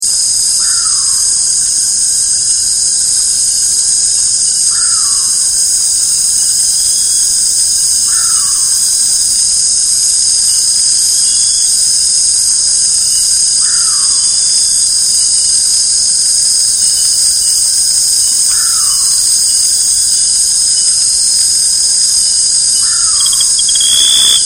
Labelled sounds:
Ocellated Poorwill (Nyctiphrynus ocellatus)
- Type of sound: song
- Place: Sachavacayoc Lodge, Tambopata, Peru
- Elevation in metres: 270
- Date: 2003-10-07 18:20
- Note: close to/at edge of lake. not seen